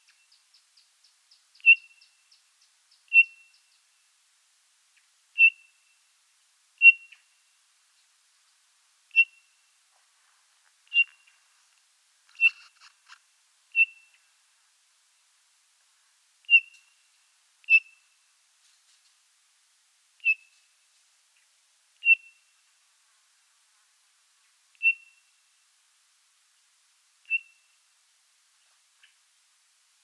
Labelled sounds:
Townsend's Solitaire (Myadestes townsendi)
- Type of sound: call